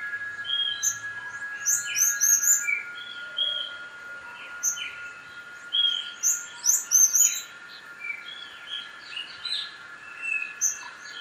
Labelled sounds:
Crowned Slaty Flycatcher (Griseotyrannus aurantioatrocristatus)
- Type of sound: song